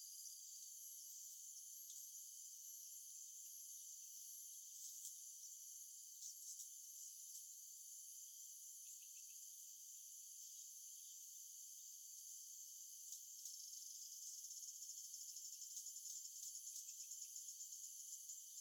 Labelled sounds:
Lanceolated Warbler (Locustella lanceolata)
- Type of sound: subsong